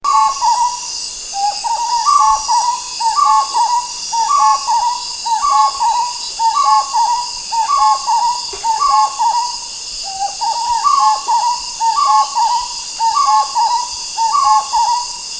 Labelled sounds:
Starred Wood Quail (Odontophorus stellatus)
- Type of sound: song
- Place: Manú Province, Madre de Dios, Peru
- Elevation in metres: 440
- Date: 2014-07-30 17:30
- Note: Natural vocalization at dusk